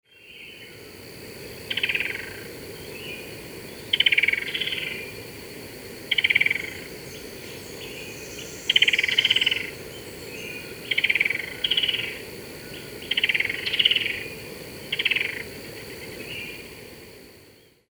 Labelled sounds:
Slaty Spinetail (Synallaxis brachyura)
- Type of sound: song
- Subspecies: chapmani
- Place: Pichincha: ridge between Río Mindo and Río Nambillo, 3 km SE Mindo, Ecuador
- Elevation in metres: 1540
- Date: 1995-08-24 07:35